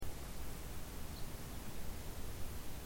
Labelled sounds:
Ortolan Bunting (Emberiza hortulana)
- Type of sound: flight call, nocturnal flight call
- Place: Thorncombe Street, Surrey, England, United Kingdom
- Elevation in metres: 110
- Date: 2018-09-02 22:21
- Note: Plik-type call